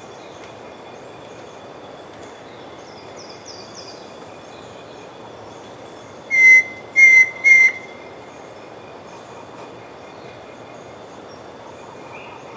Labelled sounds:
White-bellied Antpitta (Grallaria hypoleuca)